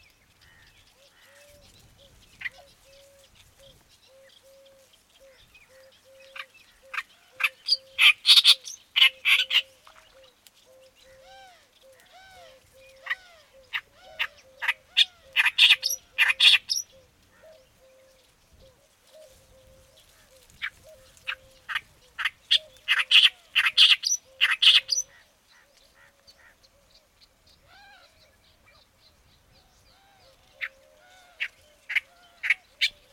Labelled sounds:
Clamorous Reed Warbler (Acrocephalus stentoreus)
- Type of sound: song